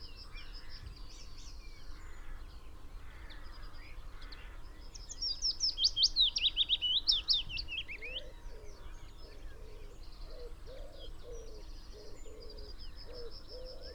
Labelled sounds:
Willow Warbler (Phylloscopus trochilus)
- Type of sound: song